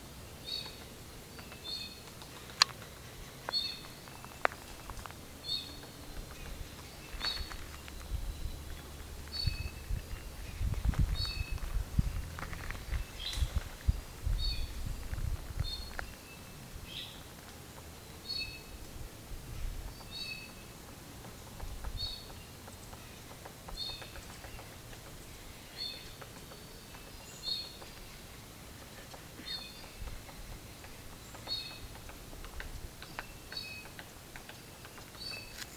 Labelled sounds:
Brown-backed Solitaire (Myadestes occidentalis)
- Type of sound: call